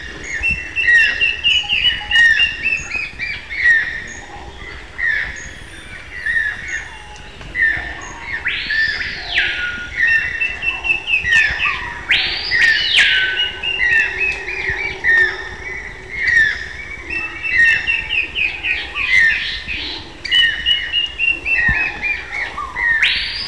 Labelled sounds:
Imeri Warbling Antbird (Hypocnemis flavescens)
- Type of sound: song
- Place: Lower Rio Caura area, Bolivar, Venezuela
- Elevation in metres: 50
- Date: 1997-03-27 06:30
- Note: ID certainty 100%. (Archiv. tape 55 side B track 22 seq. A)